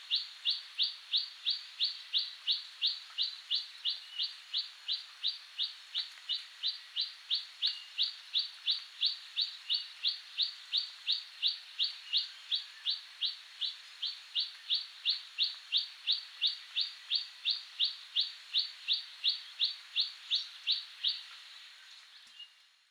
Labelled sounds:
Little Spiderhunter (Arachnothera longirostra)
- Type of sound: song